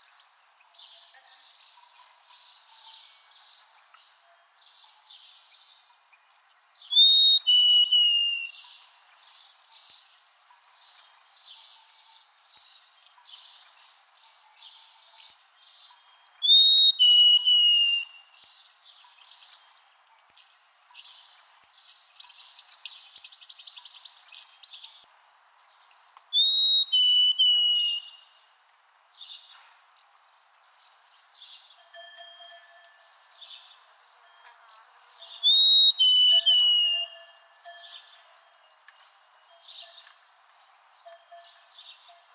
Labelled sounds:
White-throated Sparrow (Zonotrichia albicollis)
- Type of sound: song